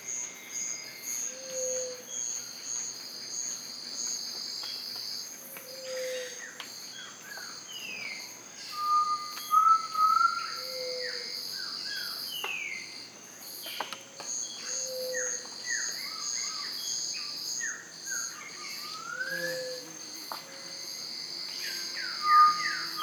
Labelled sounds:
Undulated Tinamou (Crypturellus undulatus)
- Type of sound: song